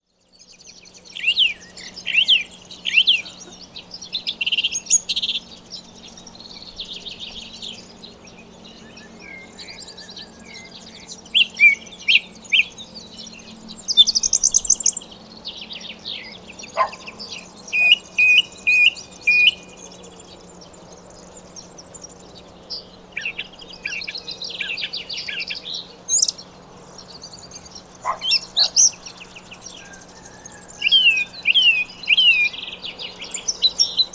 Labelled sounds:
Song Thrush (Turdus philomelos)
- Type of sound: song
- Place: Gmina Wołów (near Lubiąż), wołowski, Województwo dolnośląskie, Poland
- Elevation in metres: 100
- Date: 2016-04-29 07:00